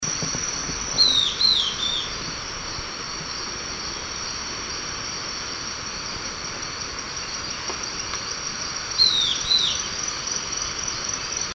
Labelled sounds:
Grey-breasted Flycatcher (Lathrotriccus griseipectus)
- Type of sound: song
- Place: Guayas: Río California, Ecuador
- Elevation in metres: 350
- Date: 1992-07-14 08:30